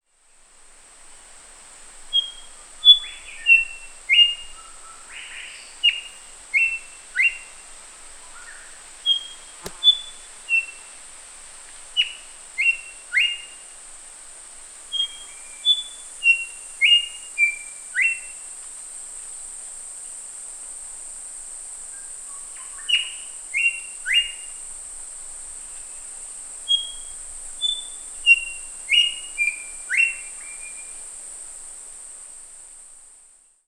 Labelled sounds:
Grey Whistler (Pachycephala simplex)
- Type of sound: song
- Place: Wooroonooran, Cairns Regional, Queensland, Australia
- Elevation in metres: 140
- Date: 2012-11-01 15:00